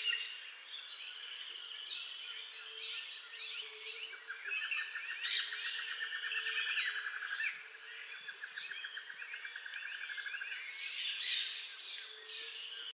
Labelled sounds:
Barred Antshrike (Thamnophilus doliatus)
- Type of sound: song